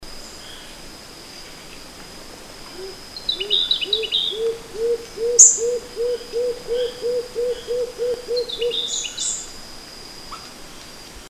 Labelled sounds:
Yellow-bibbed Fruit Dove (Ptilinopus solomonensis)
- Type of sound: song
- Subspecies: ocularis
- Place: Chupukama Ridge Guadalcanal 1470m, Solomon Islands
- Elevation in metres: 1480
- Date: 2015-09-15 14:23